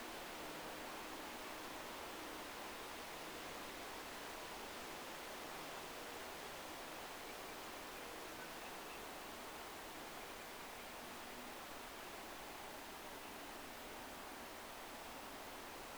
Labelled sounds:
Eurasian Penduline Tit (Remiz pendulinus)
- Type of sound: call